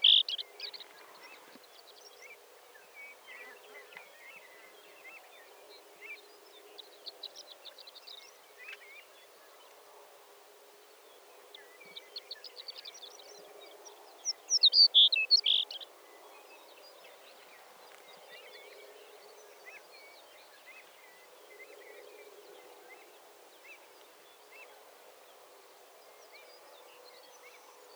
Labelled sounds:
Chestnut-collared Longspur (Calcarius ornatus)